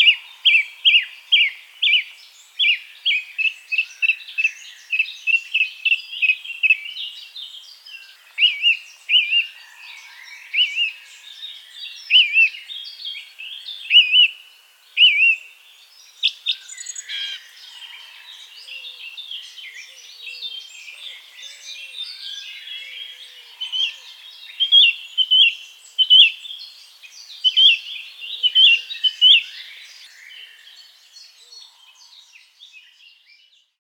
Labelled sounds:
Song Thrush (Turdus philomelos)
- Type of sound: song